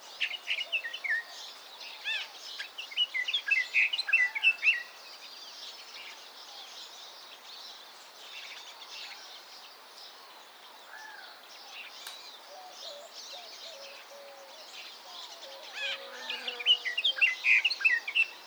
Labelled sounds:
Scott's Oriole (Icterus parisorum)
- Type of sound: song